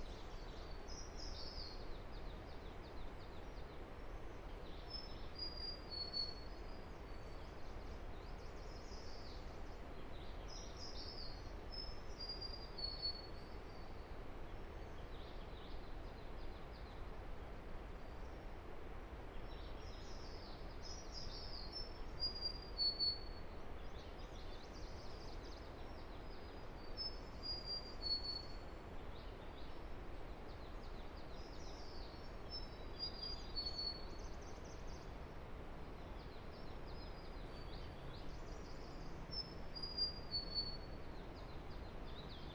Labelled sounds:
Large-billed Leaf Warbler (Phylloscopus magnirostris)
- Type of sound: song